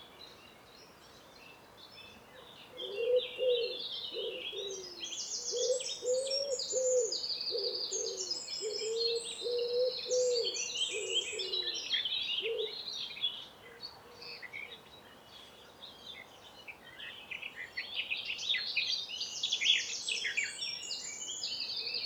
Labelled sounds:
Garden Warbler (Sylvia borin)
- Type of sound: song